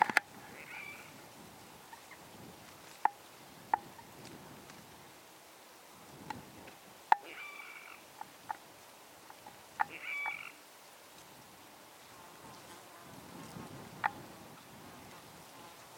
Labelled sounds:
Water Rail (Rallus aquaticus)
- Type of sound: song
- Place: Cork, County Cork, Ireland
- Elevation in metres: 0
- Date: 2019-03-25 14:50
- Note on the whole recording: 'Song' from an unseen Water Rail from a small coastal reedbed. High pass filter applied below 1kHz due to breeze